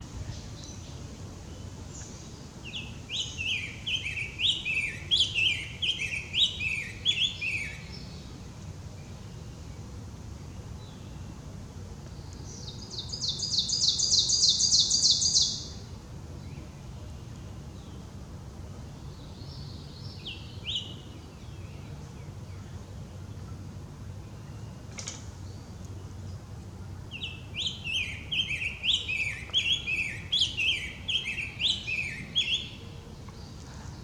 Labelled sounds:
Rose-breasted Grosbeak (Pheucticus ludovicianus)
- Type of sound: song
- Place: Grafton, Worcester, Massachusetts, United States
- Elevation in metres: 90
- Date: 2020-05-28 10:00